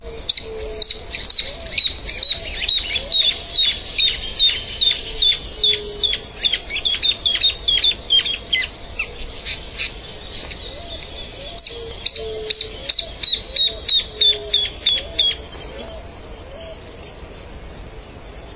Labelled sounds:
Freckle-breasted Thornbird (Phacellodomus striaticollis)
- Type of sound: song
- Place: Nueva Hespérides- Salto-Uruguay, Uruguay
- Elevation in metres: 30
- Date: 2011-01-10 10:30